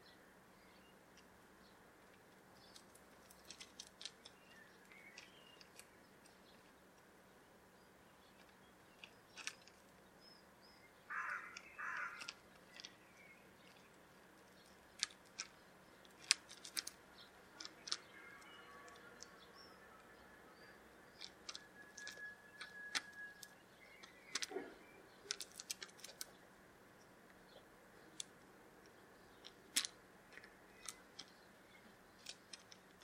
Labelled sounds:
Hooded Crow (Corvus cornix)